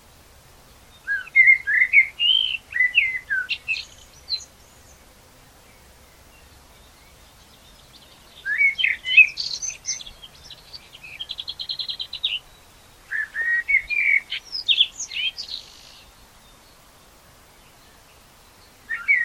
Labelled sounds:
Common Blackbird (Turdus merula)
- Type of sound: song